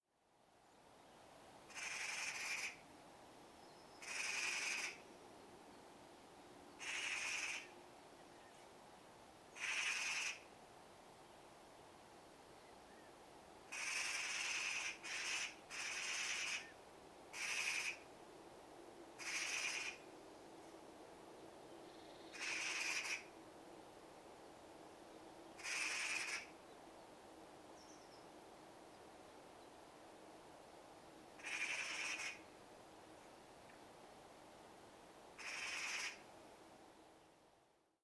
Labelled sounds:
Eurasian Magpie (Pica pica)
- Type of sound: alarm call, call, flight call
- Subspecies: fennorum
- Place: Järveküla, Tarvastu Parish, Viljandi County, Estonia
- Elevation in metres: 50
- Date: 2019-07-07 07:30